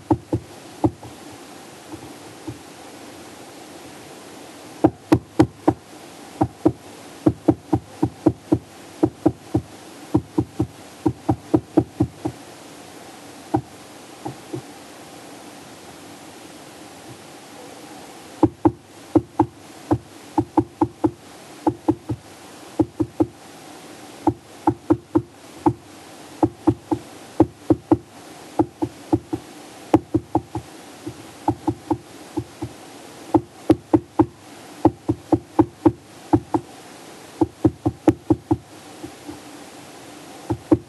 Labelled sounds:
Black Woodpecker (Dryocopus martius)
- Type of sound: drumming